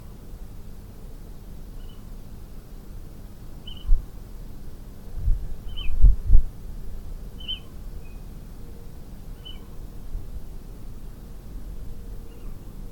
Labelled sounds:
Little Owl (Athene noctua)
- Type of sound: call, flight call, nocturnal flight call
- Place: Kortrijk, West-Vlaanderen, Vlaanderen, Belgium
- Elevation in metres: 20
- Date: 2020-04-20 02:00
- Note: Call of a flying Little Owl, the species does not breed in the neighbourhood, first breeding about 2 km away